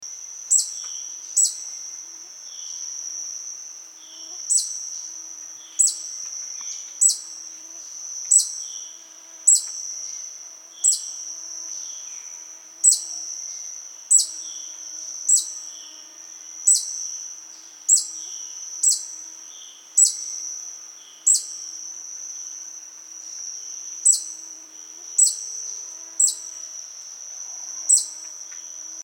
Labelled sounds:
Violet Sabrewing (Campylopterus hemileucurus)
- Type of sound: call
- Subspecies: mellitus
- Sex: male
- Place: Rancho Naturalista, Costa Rica
- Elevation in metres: 950
- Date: 2016-12-09 11:14